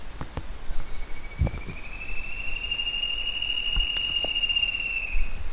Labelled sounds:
Spot-backed Antshrike (Hypoedaleus guttatus)
- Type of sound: song
- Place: Mata do Charme, Boa Nova-BA, Bahia, Brazil
- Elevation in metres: 800
- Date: 2018-09-15 14:45